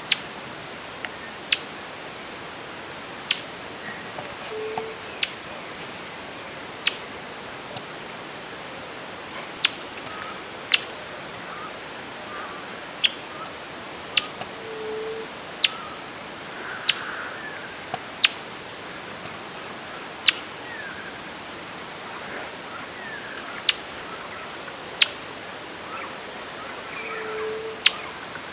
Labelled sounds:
Rusty-fronted Tody-Flycatcher (Poecilotriccus latirostris)
- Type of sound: call